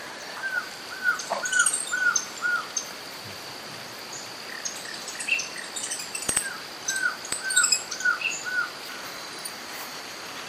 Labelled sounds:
Black-throated Trogon (Trogon rufus)
- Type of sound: song
- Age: adult
- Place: Estrada Ribeirão do Tigre, Rio dos Cedros, Santa Catarina, Brazil
- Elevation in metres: 650
- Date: 2022-05-14 9:28